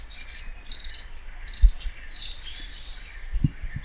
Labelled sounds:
Grey-headed Canary-flycatcher (Culicicapa ceylonensis)
- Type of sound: call
- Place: Song Phi Nong, Kaeng Krachan District, Phetchaburi, Thailand
- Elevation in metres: 110
- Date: 2022-02-01 08:00